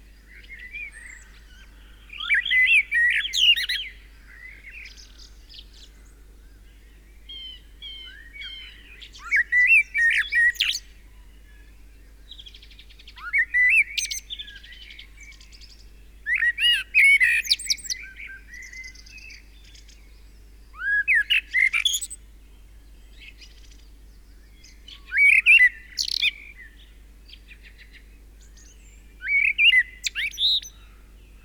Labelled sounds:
Common Blackbird (Turdus merula)
- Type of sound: song